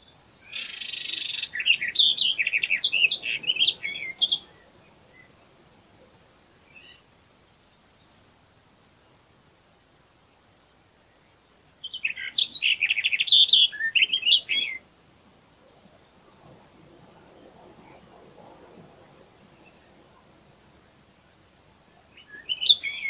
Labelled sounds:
Barred Warbler (Curruca nisoria)
- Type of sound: song